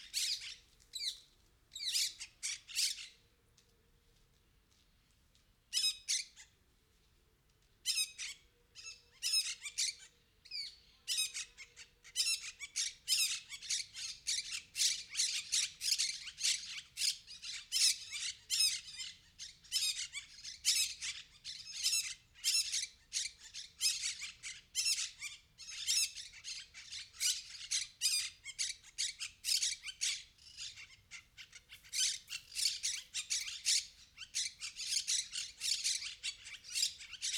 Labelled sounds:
Monk Parakeet (Myiopsitta monachus)
- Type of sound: call